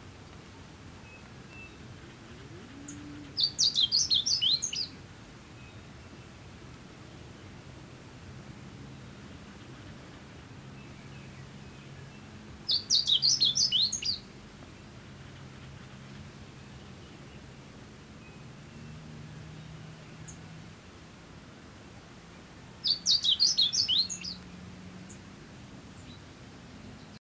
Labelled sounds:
Ecuadorian Seedeater (Amaurospiza aequatorialis)
- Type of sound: song